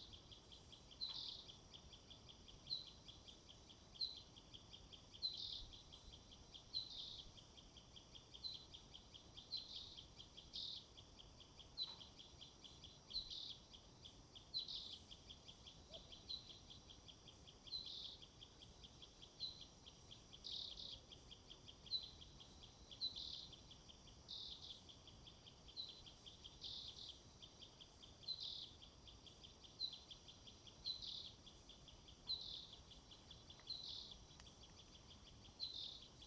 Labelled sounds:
Little Pied Flycatcher (Ficedula westermanni)
- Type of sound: song